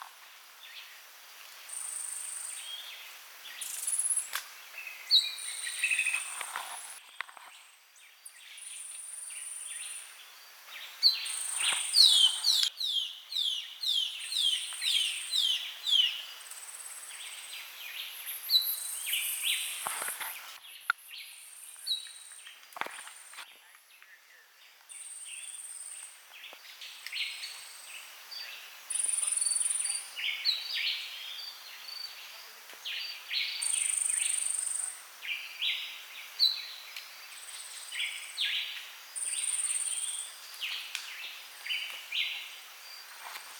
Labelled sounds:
Hispaniolan Oriole (Icterus dominicensis)
- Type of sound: call
- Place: Los Limones, Dominican Republic
- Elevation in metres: 280
- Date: 2023-02-27 10:00